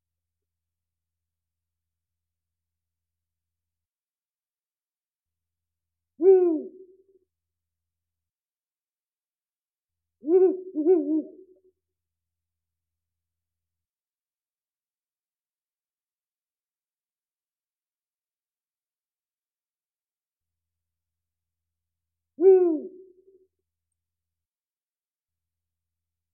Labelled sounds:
Ural Owl (Strix uralensis)
- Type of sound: call